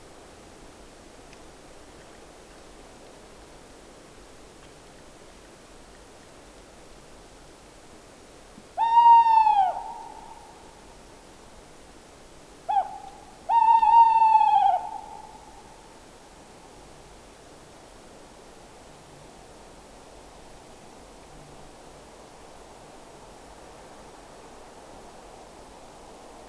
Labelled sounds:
Tawny Owl (Strix aluco)